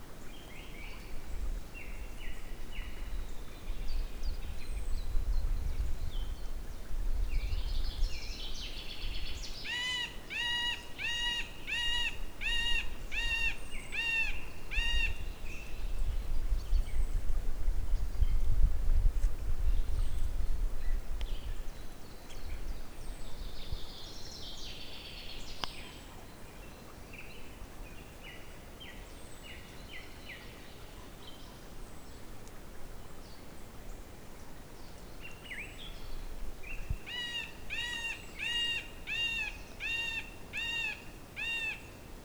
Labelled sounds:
Middle Spotted Woodpecker (Dendrocoptes medius)
- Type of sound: song